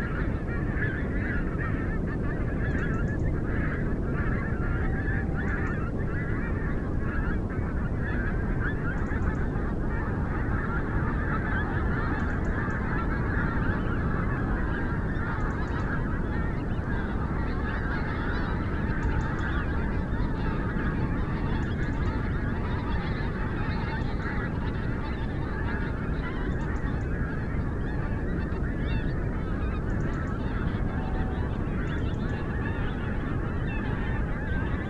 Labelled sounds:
Pink-footed Goose (Anser brachyrhynchus)